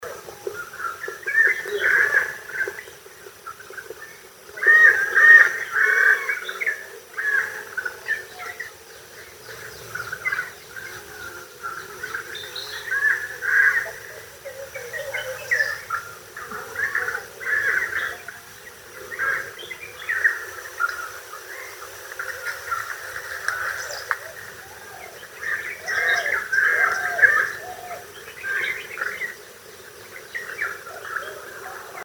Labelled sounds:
Malabar Pied Hornbill (Anthracoceros coronatus)
- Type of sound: call
- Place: Pernem (near Virnora), North Goa, Goa, India
- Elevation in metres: 20
- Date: 2014-10-05 14:30